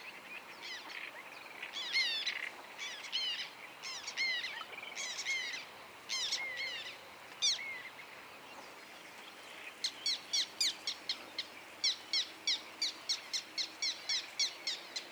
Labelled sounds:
Black Tern (Chlidonias niger)